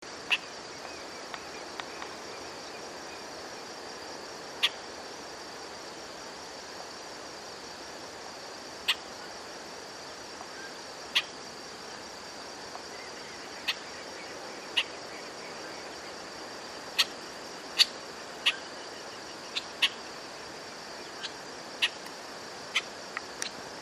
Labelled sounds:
Scarlet-headed Blackbird (Amblyramphus holosericeus)
- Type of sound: call
- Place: Içara, Içara, Santa Catarina, Brazil
- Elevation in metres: 50
- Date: 2011-07-13 08:00